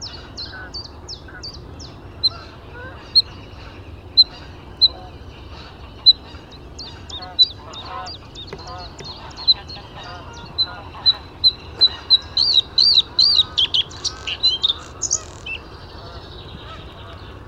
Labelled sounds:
Bluethroat (Luscinia svecica)
- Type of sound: song